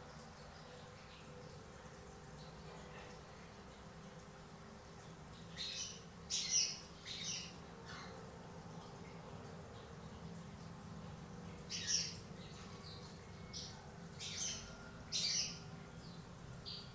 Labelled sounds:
Eurasian Crag Martin (Ptyonoprogne rupestris)